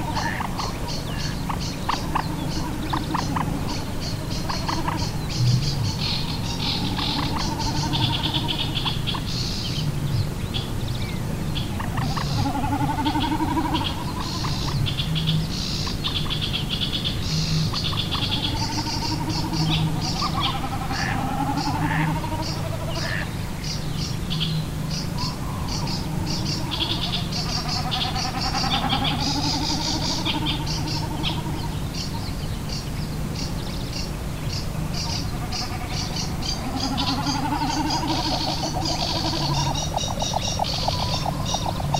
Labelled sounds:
Jack Snipe (Lymnocryptes minimus)
- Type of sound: song